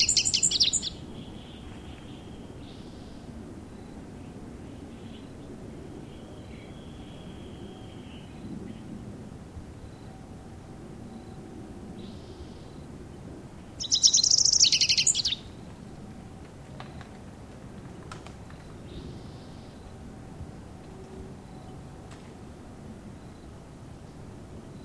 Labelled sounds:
Rufous-crowned Sparrow (Aimophila ruficeps)
- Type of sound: song